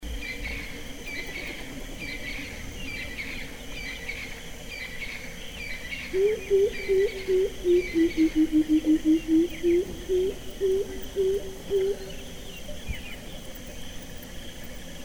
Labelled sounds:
Coppery-tailed Coucal (Centropus cupreicaudus)
- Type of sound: dawn song, song
- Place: Xaxaba, Ngamiland East, North-West District, Botswana
- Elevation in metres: 950
- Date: 2019-10-29 05:00